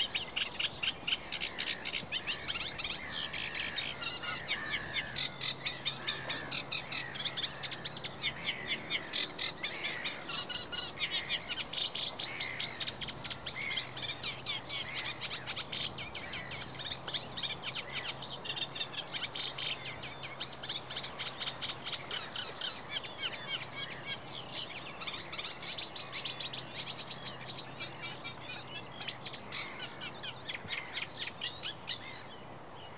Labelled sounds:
Eurasian Reed Warbler (Acrocephalus scirpaceus)
- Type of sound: song